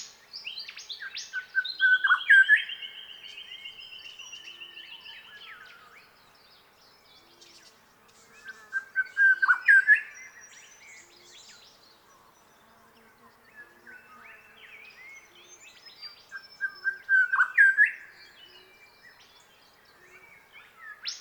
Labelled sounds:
Grey Shrikethrush (Colluricincla harmonica)
- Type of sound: call